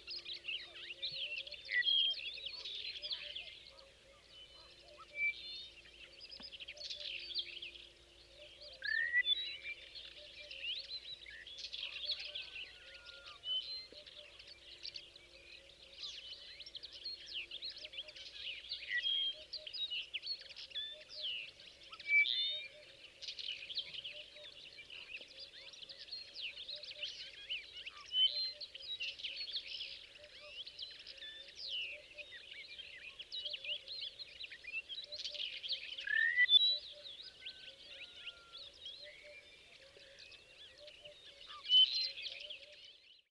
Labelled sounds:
Dupont's Lark (Chersophilus duponti)
- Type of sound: call